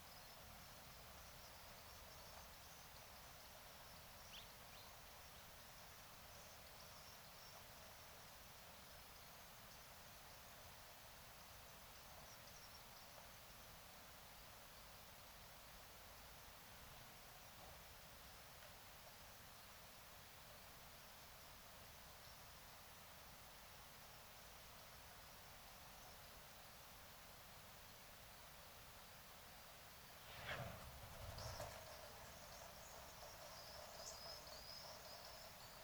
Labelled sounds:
White-rumped Swift (Apus caffer)
- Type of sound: begging call